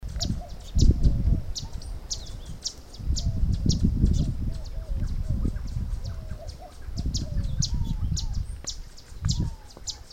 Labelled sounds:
Mangrove Warbler (Setophaga petechia)
- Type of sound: call
- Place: Laguna Villa Royal, Caserío La Paz, Honduras
- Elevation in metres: 1000
- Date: 2015-12-24 08:00